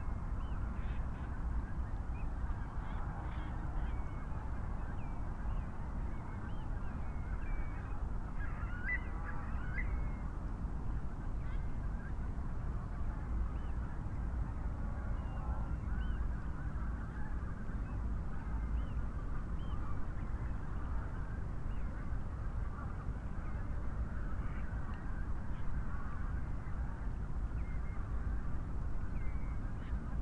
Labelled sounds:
Pink-footed Goose (Anser brachyrhynchus)